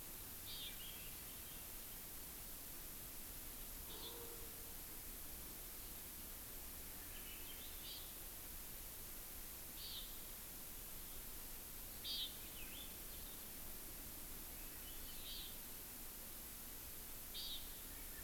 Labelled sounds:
Common Nighthawk (Chordeiles minor)
- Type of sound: call, song
- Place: Division No. 18, Unorganized (near Wollaston Lake), Division No. 18, Saskatchewan, Canada
- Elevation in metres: 440
- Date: 2018-06-09 21:28
- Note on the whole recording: At Saskatchewan Breeding Bird Atlas point count location 13VEE66 - 51. Longer recording available from recordist